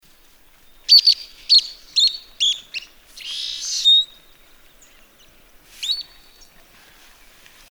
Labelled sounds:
Straight-billed Earthcreeper (Ochetorhynchus ruficaudus)
- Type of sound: call
- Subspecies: montanus
- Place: Putre, XV Region, Chile
- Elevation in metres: 3500
- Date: 2011-11-20 17:00
- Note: response to playback; calls given in flight